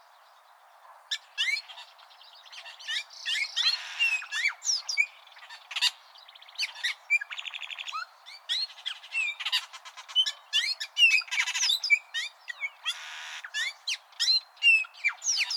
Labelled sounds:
Austral Blackbird (Curaeus curaeus)
- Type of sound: song